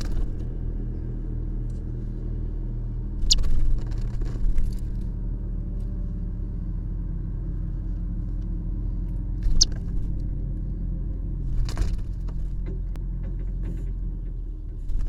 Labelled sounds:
Mangrove Warbler (Setophaga petechia)
- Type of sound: call